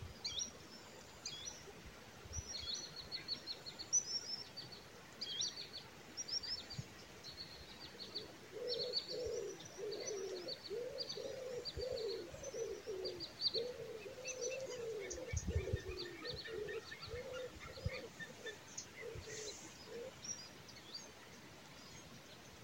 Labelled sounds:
Green Sandpiper (Tringa ochropus)
- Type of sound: alarm call
- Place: Sikirevci, Općina Sikirevci, Brodsko-posavska županija, Croatia
- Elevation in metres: 80
- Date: 2021-08-18 17:00
- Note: Tringa ochropus in beggining then also Tringa glareola for a longer period and other